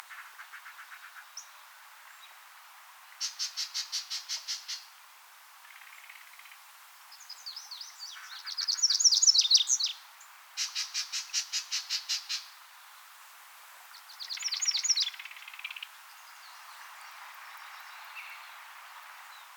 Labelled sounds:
Yellow-breasted Chat (Icteria virens)
- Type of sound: song
- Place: Bake Oven Creek, Maupin, Wasco County, Oregon, United States
- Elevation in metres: 280
- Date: 2020-06-11 14:28